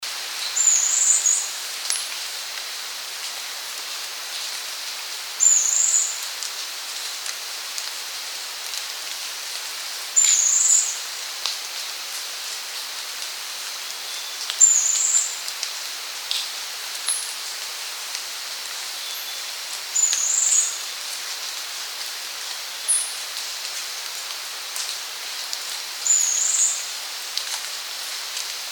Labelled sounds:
Black-capped Tyrannulet (Phyllomyias nigrocapillus)
- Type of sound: song
- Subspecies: flavimentum
- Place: RNA El Dorado, Sierra de Santa Marta, Magdalena, Colombia
- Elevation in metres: 2200
- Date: 2007-11-04 06:16